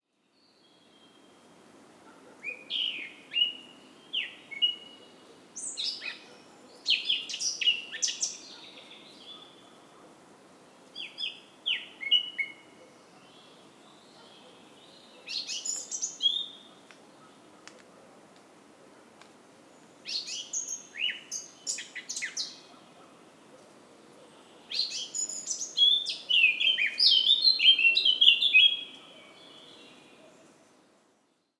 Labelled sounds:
Eurasian Blackcap (Sylvia atricapilla)
- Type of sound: song
- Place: Gmina Wyry (near Wyry), Powiat mikołowski, Śląskie, Poland
- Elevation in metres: 280
- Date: 2021-06-21 20:55